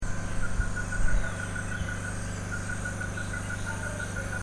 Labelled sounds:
Yellow-throated Tinkerbird (Pogoniulus subsulphureus)
- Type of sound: song
- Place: Lobeke National Park, Headquarters, Mambele, Cameroon
- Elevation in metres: 550
- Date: 2019-03-15 10:30
- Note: Maybe the same male heard before. Same habitat conditions and distance